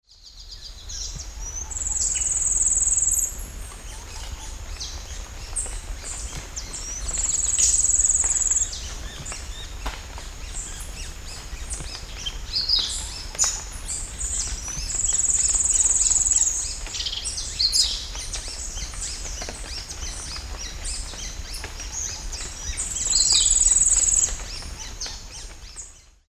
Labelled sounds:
Grey-mantled Wren (Odontorchilus branickii)
- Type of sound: song
- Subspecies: minor
- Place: Esmeraldas: Palma Real, Río Santiago, Ecuador
- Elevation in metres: 120